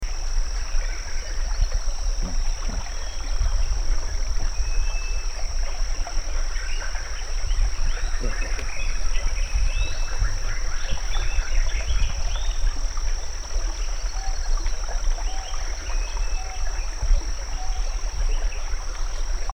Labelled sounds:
Blackcap Illadopsis (Illadopsis cleaveri)
- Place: Belize, Cabinda, Angola
- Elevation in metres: 360
- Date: 2022-06-17 10:00
- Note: First record of Blackcap Illadopsis for Angola. Associated with the following publication: Mills MSL, Ferreira R, Vaz Pinto P. 2023. Twenty-three new bird species for Angola, including Mayombe National Park in Cabinda Province, and other noteworthy records. Ostrich 2023: 1-8